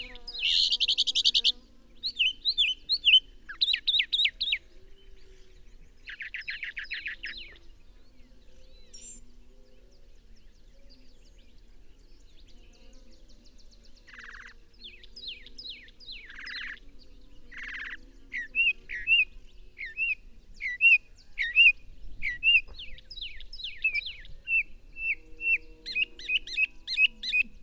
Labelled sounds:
Northern Mockingbird (Mimus polyglottos)
- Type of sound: song